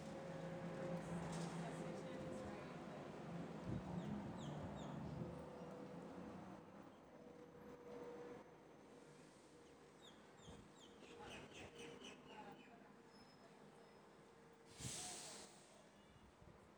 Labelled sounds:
Common Myna (Acridotheres tristis)
- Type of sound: song